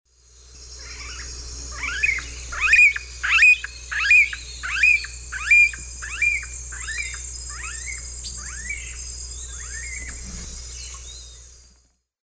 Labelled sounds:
Smooth-billed Ani (Crotophaga ani)
- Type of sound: flight call, flight calls
- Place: Napo: 'Cabañas San Isidro', 1-2 km SW Cosanga, Ecuador
- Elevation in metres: 2100